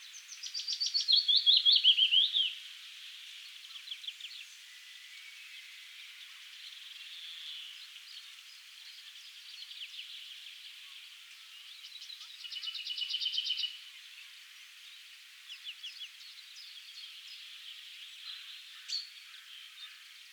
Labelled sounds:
Willow Warbler (Phylloscopus trochilus)
- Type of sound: song
- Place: Gedser, Danmarksgade, Denmark
- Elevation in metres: 8
- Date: 2010-04-29 09:22